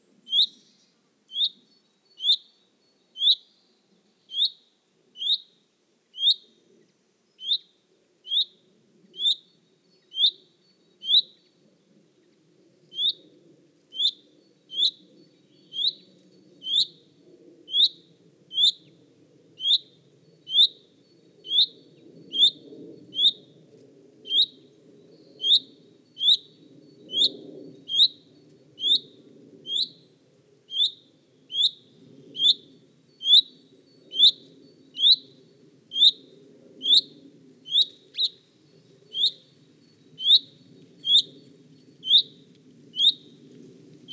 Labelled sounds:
Common Chaffinch (Fringilla coelebs)